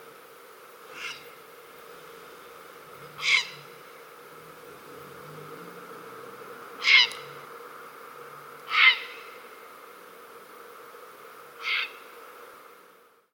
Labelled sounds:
Grey Heron (Ardea cinerea)
- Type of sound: call, flight call, nocturnal flight call
- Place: El Prat de Llobregat (Barcelona), Catalunya, Spain
- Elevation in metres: 0
- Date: 2019-10-08 1:41